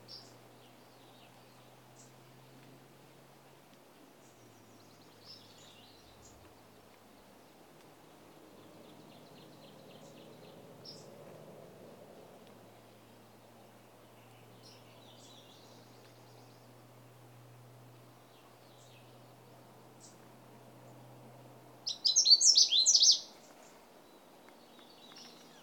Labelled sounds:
Canada Warbler (Cardellina canadensis)